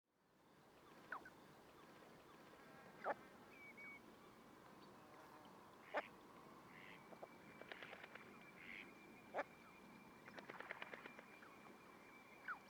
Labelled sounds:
Common Shelduck (Tadorna tadorna)
- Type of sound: call
- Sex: female, male
- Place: Ventlinge strand, Öland, Sweden
- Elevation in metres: 0
- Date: 2019-05-22 12:49